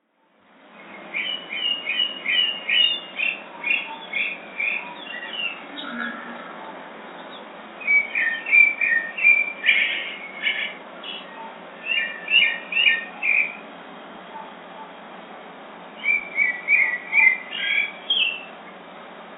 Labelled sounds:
Pale-breasted Thrush (Turdus leucomelas)
- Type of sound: song
- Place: Parroquia Santa Rosa (near Barquisimeto), Iribarren, Lara, Venezuela
- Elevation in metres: 500
- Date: 2018-03-26 05:30